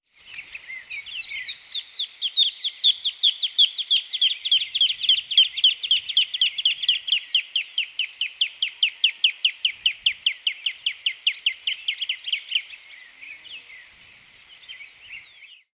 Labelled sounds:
Chestnut-backed Thornbird (Phacellodomus dorsalis)
- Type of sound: song
- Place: El Limon 2, Cajamarca, Peru
- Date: 2008-01-08 10:00
- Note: ID certainty 100%. (Archiv. tape 527 side A track 148 seq. A)